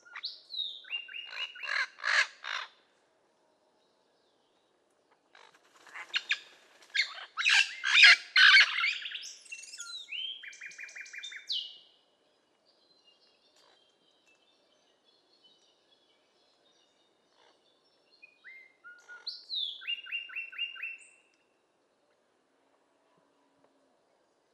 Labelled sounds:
Sinaloa Wren (Thryophilus sinaloa)
- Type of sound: song